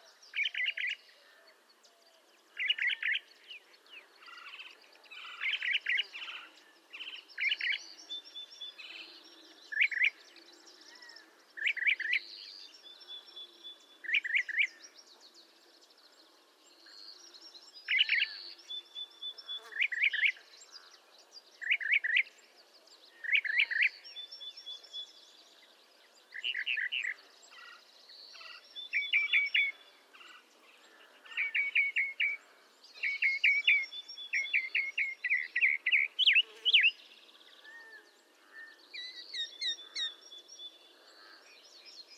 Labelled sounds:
Northern Mockingbird (Mimus polyglottos)
- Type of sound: song